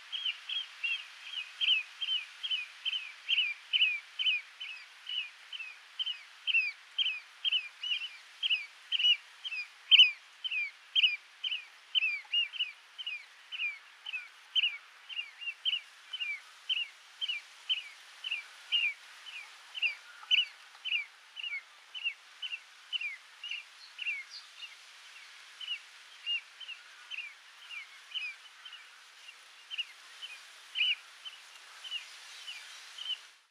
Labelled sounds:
Eurasian Oystercatcher (Haematopus ostralegus)